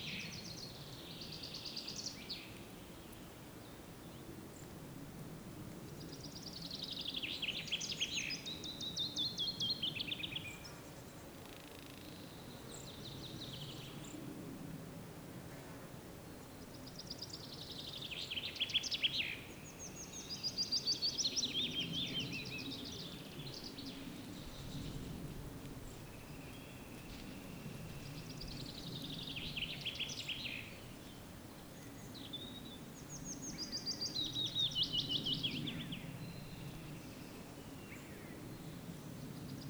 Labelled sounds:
Willow Warbler (Phylloscopus trochilus)
- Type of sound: song